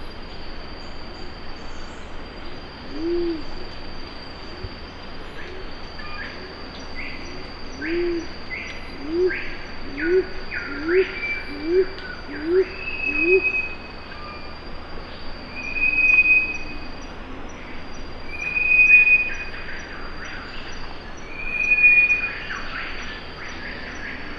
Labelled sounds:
Superb Fruit Dove (Ptilinopus superbus)
- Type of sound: song